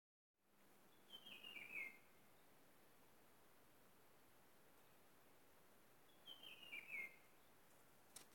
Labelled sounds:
Black-billed Peppershrike (Cyclarhis nigrirostris)
- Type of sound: song
- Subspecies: nigrirostris
- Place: Filandia, Quindío, Colombia
- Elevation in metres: 1500
- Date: 2018-05-15 01:00